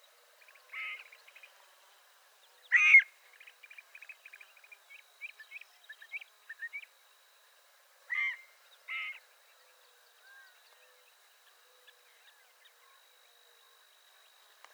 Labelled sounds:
Scaled Quail (Callipepla squamata)